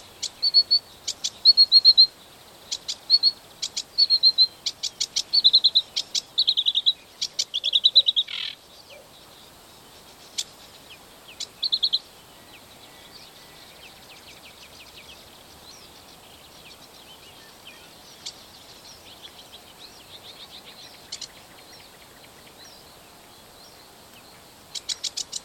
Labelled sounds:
Sedge Warbler (Acrocephalus schoenobaenus)
- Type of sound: song